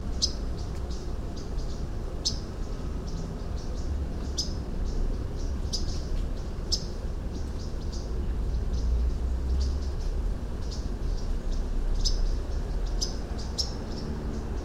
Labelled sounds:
Audubon's Warbler (Setophaga auduboni)
- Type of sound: call
- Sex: female
- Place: Mx, Distrito Federal, Lomas de Bezares, Calle Colina, Mexico
- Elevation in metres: 2400
- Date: 2015-11-11 10:30